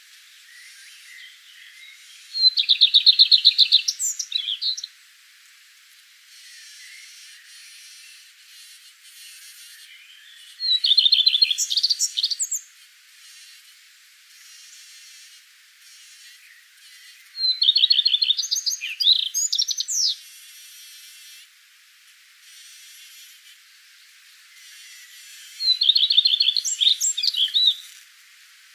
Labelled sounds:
Common Redstart (Phoenicurus phoenicurus)
- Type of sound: song